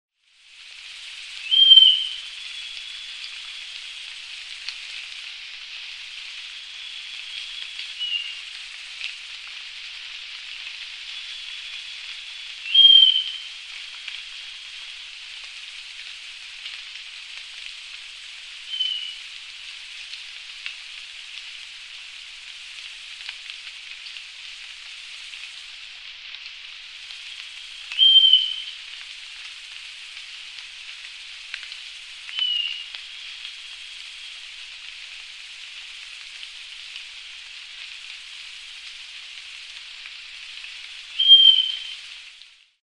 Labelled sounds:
Scallop-breasted Antpitta (Grallaricula loricata)
- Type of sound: song
- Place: Sierra de Aroa, Yaracuy, Venezuela
- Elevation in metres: 1400
- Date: 2003-07-24 06:00
- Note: (Archiv. tape 171 side B track 20 seq. A)